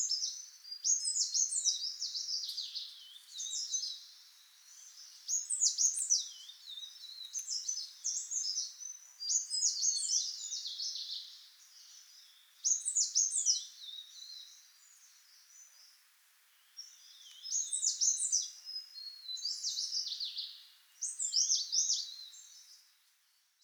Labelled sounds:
Ashy-throated Warbler (Phylloscopus maculipennis)